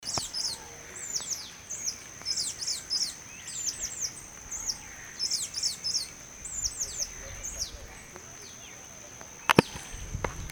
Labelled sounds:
Sooty-capped Hermit (Phaethornis augusti)
- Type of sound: song
- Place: Escuque, Escuque, Trujillo, Venezuela
- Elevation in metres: 950
- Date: 2018-03-18 14:37
- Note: Se colocó playback de anterior grabación.Orillas de bosque